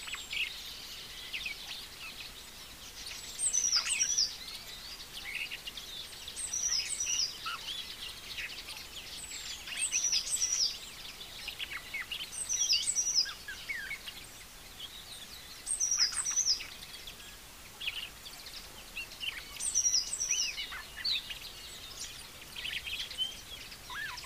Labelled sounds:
Song Thrush (Turdus philomelos)
- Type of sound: subsong